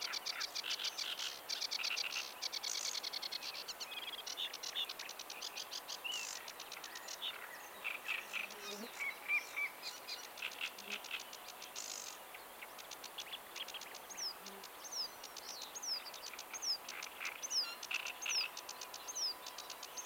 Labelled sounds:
Sedge Warbler (Acrocephalus schoenobaenus)
- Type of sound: song